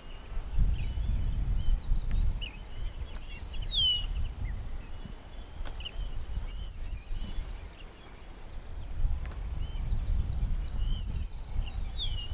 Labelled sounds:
Rufous-naped Lark (Mirafra africana)
- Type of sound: call